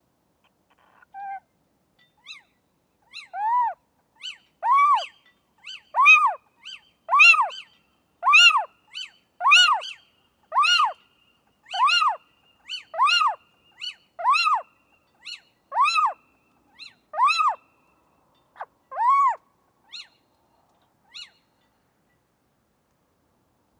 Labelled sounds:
Little Owl (Athene noctua)
- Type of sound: call
- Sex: female, male
- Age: adult
- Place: near Hessay, York, England, United Kingdom
- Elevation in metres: 20
- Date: 2023-03-20 00:15
- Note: kiew call close, mate call distant; unmodified recording